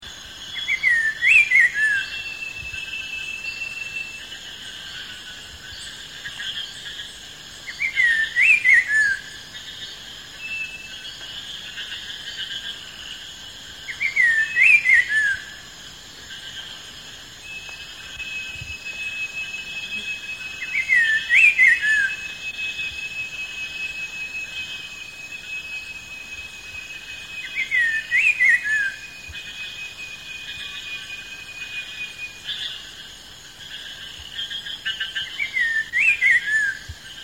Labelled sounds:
Slate-colored Grosbeak (Saltator grossus)
- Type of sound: call, song
- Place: Serranía Cuchilla, Pilón Lajas Biosphere Reserve, Beni, Bolivia
- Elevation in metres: 500
- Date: 1998-10-17 18:01